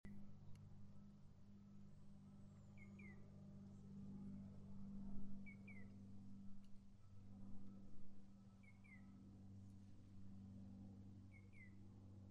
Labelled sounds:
Bolivian Antpitta (Grallaria cochabambae)
- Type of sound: call
- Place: Corani Aqueduct Road, Cochabamba, Bolivia
- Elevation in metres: 2600
- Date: 2016-09-13 10:00